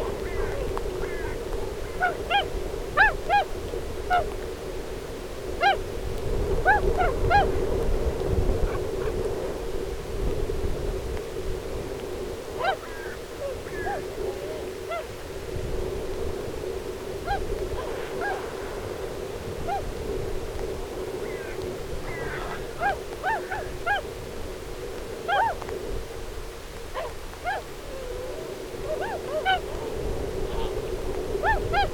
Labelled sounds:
Tundra Swan (Cygnus columbianus)